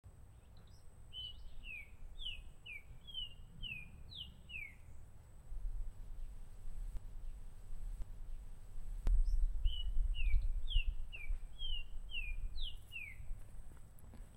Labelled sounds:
Lesser Antillean Saltator (Saltator albicollis)
- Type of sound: song
- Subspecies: guadelupensis
- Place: Calibishie, Saint Andrew Parish, Dominica
- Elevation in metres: 10
- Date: 2016-06-12 15:50
- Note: Singing from scrubby vegetation at close range. Slight editing of recording undertaken to reduce noise interference